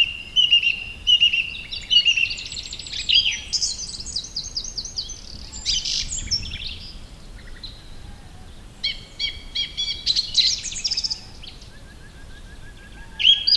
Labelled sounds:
Song Thrush (Turdus philomelos)
- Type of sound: song